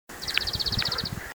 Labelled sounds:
Eastern Bonelli's Warbler (Phylloscopus orientalis)
- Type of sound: song
- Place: Madzhari, Stambolovo, Haskovo, Bulgaria
- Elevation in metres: 240
- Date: 2015-05-11 13:30